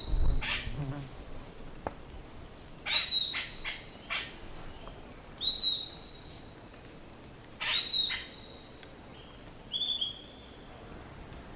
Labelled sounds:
Piratic Flycatcher (Legatus leucophaius)